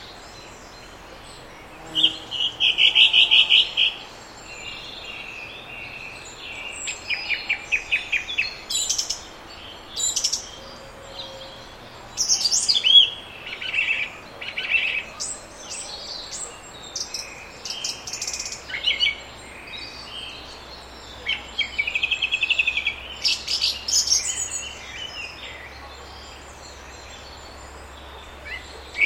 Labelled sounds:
Song Thrush (Turdus philomelos)
- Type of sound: song